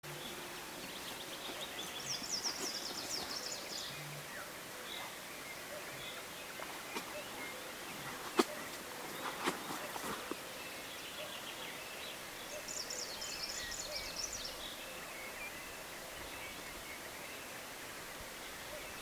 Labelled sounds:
Greenish Warbler (Phylloscopus trochiloides)
- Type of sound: song
- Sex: male
- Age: adult
- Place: Malyi Ermuchash, Kilemarskiy Rayon, Mari El Republic, Russian Federation
- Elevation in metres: 90
- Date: 2023-05-21 03:30